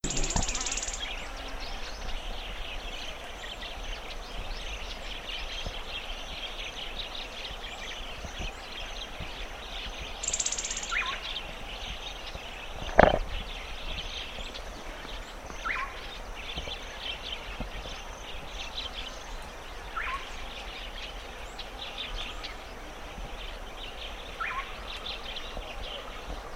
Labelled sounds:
Chestnut-crowned Sparrow-Weaver (Plocepasser superciliosus)
- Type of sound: call
- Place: Mole National Park, Ghana
- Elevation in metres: 460
- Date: 2013-09-19 11:00